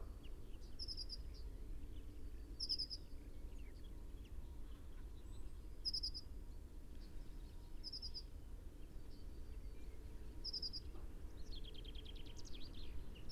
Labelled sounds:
Dunnock (Prunella modularis)
- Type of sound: call